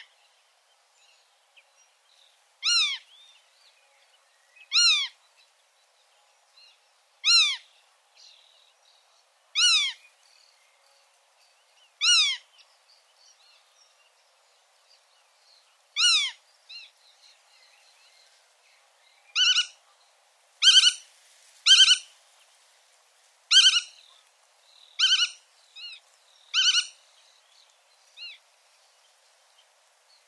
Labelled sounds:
Black-tailed Godwit (Limosa limosa)